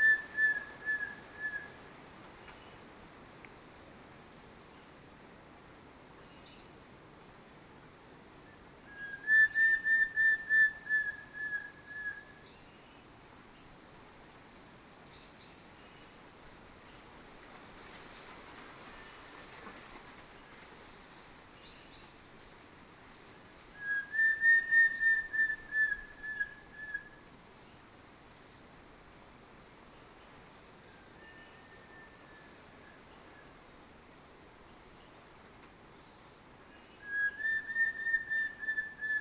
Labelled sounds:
Streak-chested Antpitta (Hylopezus perspicillatus)
- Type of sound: song